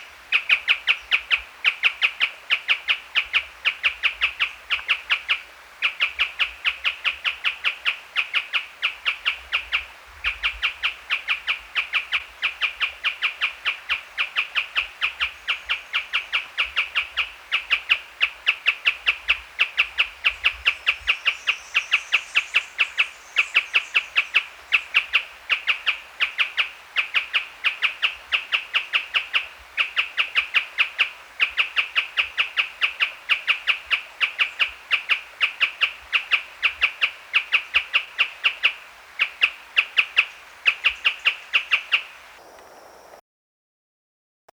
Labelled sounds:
White-crowned Tapaculo (Scytalopus atratus)
- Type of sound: song